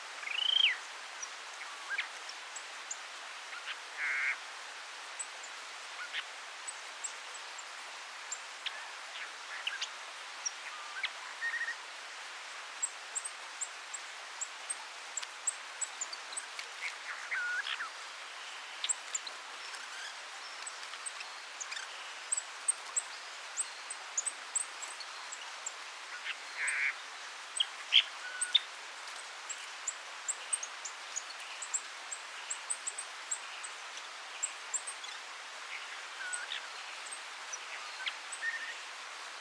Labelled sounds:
Scrubtit (Acanthornis magna)
- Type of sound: song?